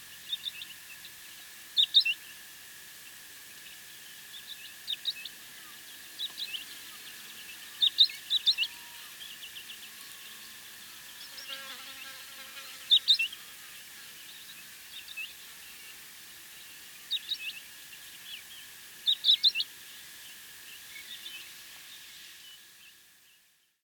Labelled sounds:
Stubble Quail (Coturnix pectoralis)
- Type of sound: call